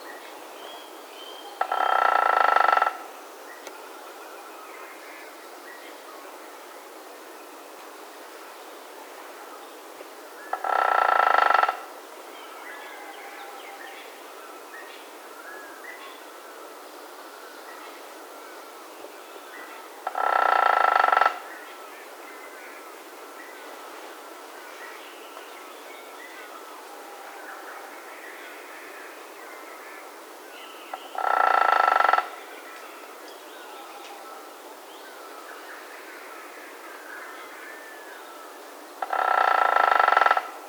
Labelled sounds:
Pale-headed Woodpecker (Gecinulus grantia)
- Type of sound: drumming
- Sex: male
- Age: adult
- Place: Above Khellong, India
- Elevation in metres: 900
- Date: 2024-02-21 06:30
- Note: five series of drumming